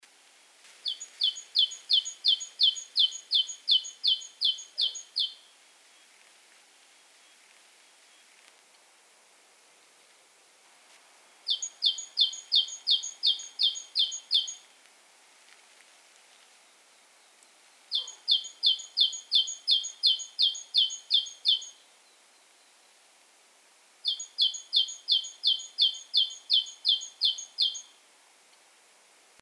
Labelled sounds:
Great Tit (Parus major)
- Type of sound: song
- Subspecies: kapustini
- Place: Erdene, Ulaanbaatar (approx location), Mongolia
- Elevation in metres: 2000
- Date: 2019-05-20 13:51